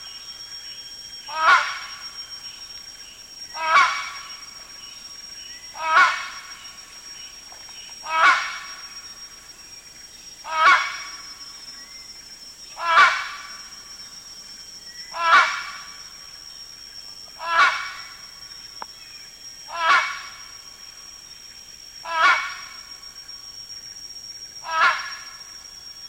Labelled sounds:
Rhinoceros Hornbill (Buceros rhinoceros)
- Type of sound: call